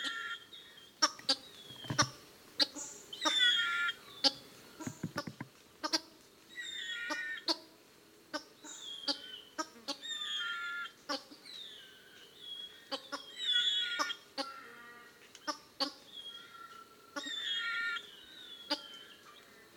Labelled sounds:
Ocellated Turkey (Meleagris ocellata)
- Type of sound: call
- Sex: female
- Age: juvenile
- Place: Calakmul, Campeche, Mexico
- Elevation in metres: 240
- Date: 2016-08-17 14:30
- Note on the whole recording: Calls from flock including numerous juvenile birds